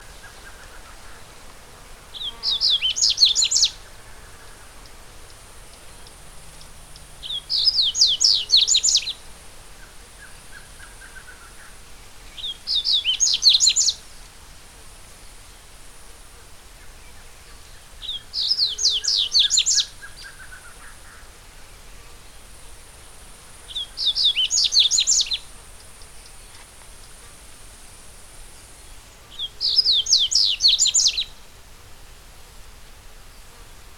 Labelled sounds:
Yellow-bellied Seedeater (Sporophila nigricollis)
- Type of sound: song
- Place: Boa Nova dry area, Bahia, Brazil
- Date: 2004-02-04 08:00
- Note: ID certainty 100%. (Archiv. tape 306 side B track 36 seq. A)